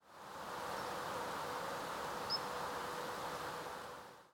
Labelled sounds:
Black Redstart (Phoenicurus ochruros)
- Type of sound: flight call, nocturnal flight call
- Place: Arrondissement Halle-Vilvoorde (near Linkebeek), Vlaams-Brabant, Vlaams Gewest, Belgium
- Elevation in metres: 40
- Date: 2023-04-09 02:41
- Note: NFC very similar to Saxicola rubicola. High pass filter (1500Hz, 6dB) Gain: +15.0dB